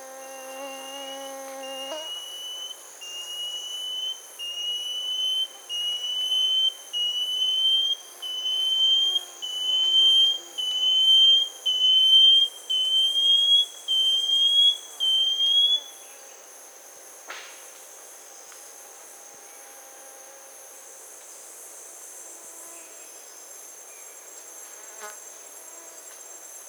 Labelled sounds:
Banded Antbird (Dichrozona cincta)
- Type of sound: song